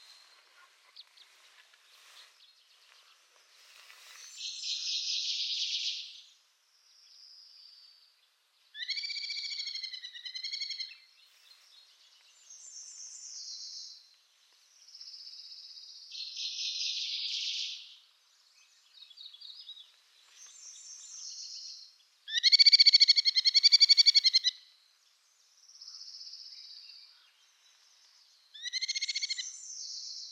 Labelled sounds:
Merlin (Falco columbarius)
- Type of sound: call